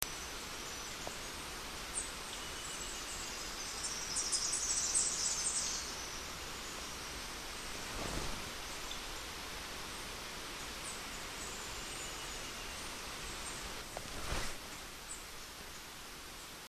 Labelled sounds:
Slaty-crowned Antpitta (Grallaricula nana)
- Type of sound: song
- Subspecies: hallsi
- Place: La Aurora, Galan, Yariguies, Santander, Colombia
- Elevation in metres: 2700